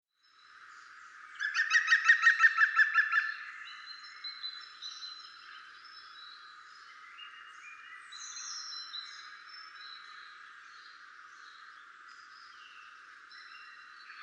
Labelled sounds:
European Green Woodpecker (Picus viridis)
- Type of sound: song
- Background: Ekster)
- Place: Heilig Geestgoedbos, Munte, Oost-Vlaanderen, Belgium
- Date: 2008-03-08 10:20